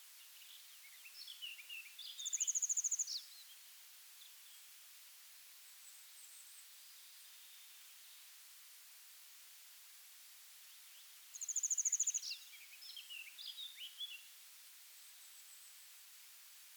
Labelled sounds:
Grey Wagtail (Motacilla cinerea)
- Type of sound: song